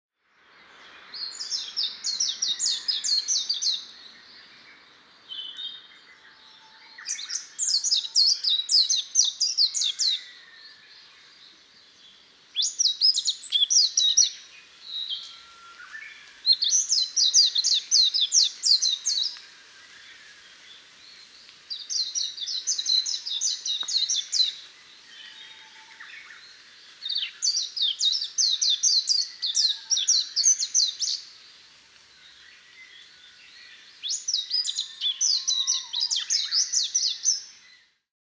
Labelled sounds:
Warbling White-eye (Zosterops japonicus)
- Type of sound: song
- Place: Mi-ike, Miyazaki Prefecture, Japan
- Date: 2015-05-24 5:00